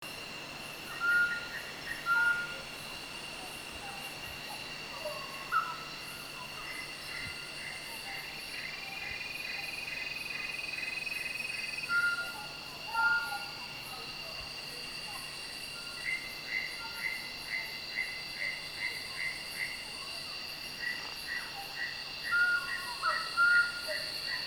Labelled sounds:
Mountain Scops Owl (Otus spilocephalus)
- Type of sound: song
- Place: Malaysia Bukit Fraser, border of Pahang and Selangor, Malaysia
- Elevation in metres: 1250
- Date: 2009-09-25 20:20